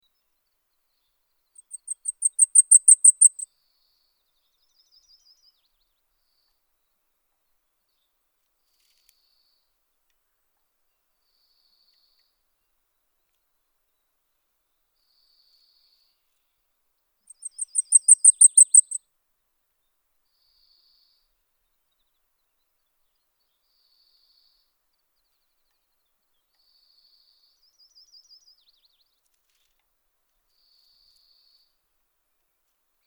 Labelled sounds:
Blackpoll Warbler (Setophaga striata)
- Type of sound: song
- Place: Saddleback Mountain, Franklin Co., Maine, United States
- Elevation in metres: 800
- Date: 2011-05-31 06:10